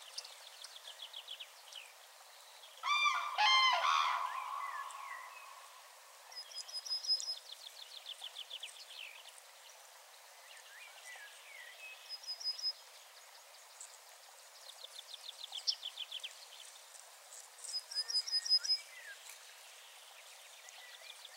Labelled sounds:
Common Crane (Grus grus)
- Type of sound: call